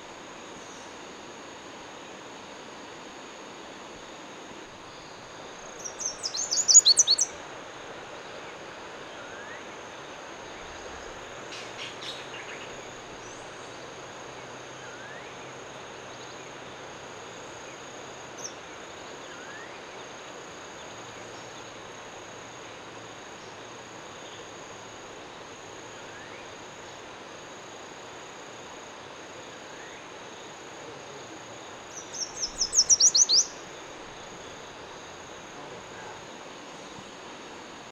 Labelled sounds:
Chestnut-capped Warbler (Basileuterus delattrii)